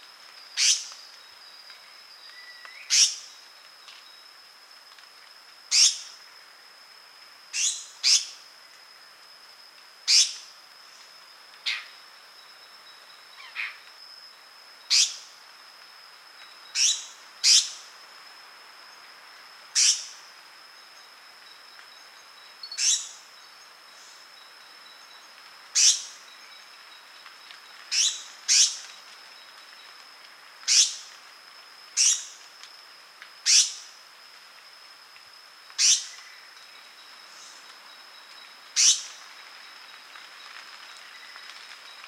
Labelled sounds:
Black-cheeked Gnateater (Conopophaga melanops)
- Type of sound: call